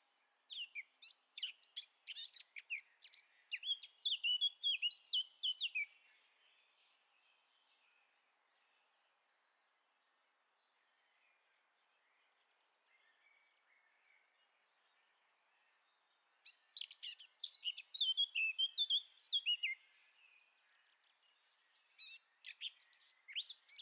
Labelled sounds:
Eurasian Blackcap (Sylvia atricapilla)
- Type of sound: song